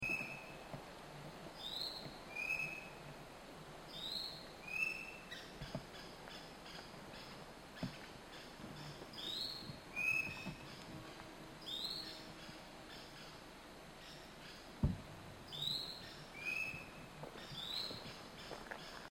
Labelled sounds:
Indochinese Green Magpie (Cissa hypoleuca)
- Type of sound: call
- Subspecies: chauleti
- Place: Bach Ma National Park, Vietnam
- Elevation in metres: 1000
- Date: 2016-01-14 16:00
- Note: A bird calling from forest beside a road